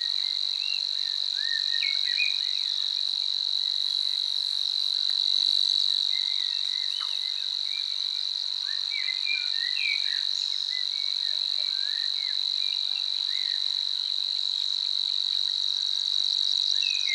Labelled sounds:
Savi's Warbler (Locustella luscinioides)
- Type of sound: song